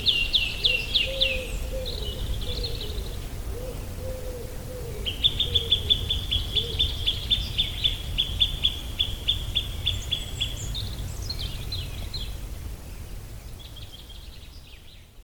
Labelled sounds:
Song Thrush (Turdus philomelos)
- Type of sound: song